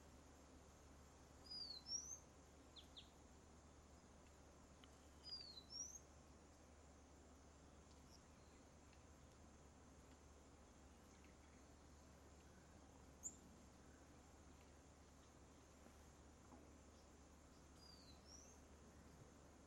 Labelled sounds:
African Citril (Crithagra citrinelloides)
- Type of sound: song
- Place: UNEP Nature Trail In Gigiri UN Complex, Nairobi, Kenya
- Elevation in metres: 1700
- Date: 2014-10-26 15:00